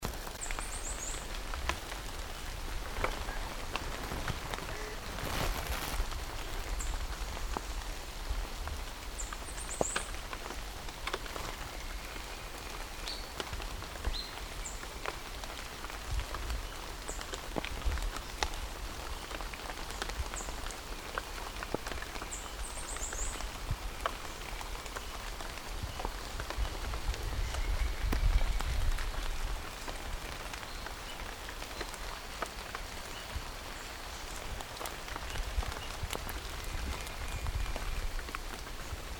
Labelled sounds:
Brown Tanager (Orchesticus abeillei)
- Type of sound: song
- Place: Parque Nacional Itatiaia (Hotel Simon), Rio de Janeiro, Brazil
- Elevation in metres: 1080
- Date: 2004-02-24